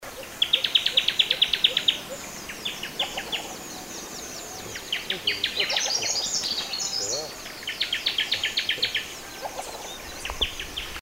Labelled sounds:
Common Newtonia (Newtonia brunneicauda)
- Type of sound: song
- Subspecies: brunneicauda
- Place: Parc Mosa, Ifaty, Toliara, Madagascar
- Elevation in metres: 20
- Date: 2013-11-13 09:00